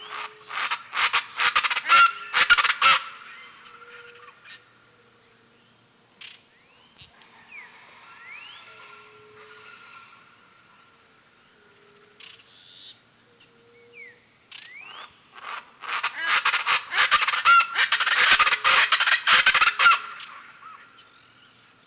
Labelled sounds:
Rufous-bellied Chachalaca (Ortalis wagleri)
- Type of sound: dawn song